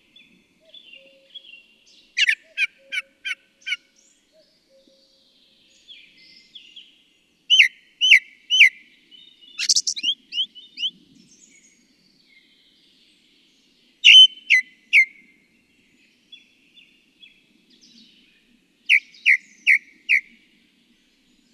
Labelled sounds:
Ring Ouzel (Turdus torquatus)
- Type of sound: song